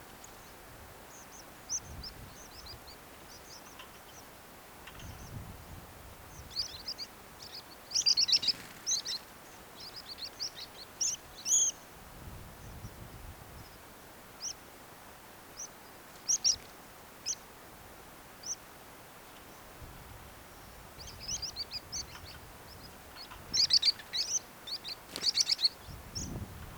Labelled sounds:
Water Pipit (Anthus spinoletta)